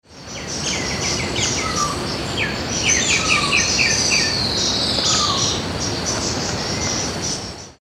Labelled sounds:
White-throated Antpitta (Grallaria albigula)
- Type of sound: call
- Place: Jujuy: PN Calilegua, Argentina
- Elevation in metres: 1500
- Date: 2000-01-31 06:55
- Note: Tape ref. (A 78-79)